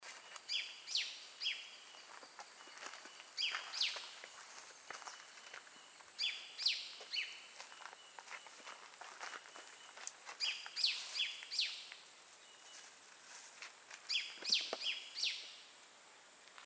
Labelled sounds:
Yellow-green Grosbeak (Caryothraustes canadensis)
- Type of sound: song
- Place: Sarakreek, Brokopondo, Suriname
- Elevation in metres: 80
- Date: 2017-11-22 09:57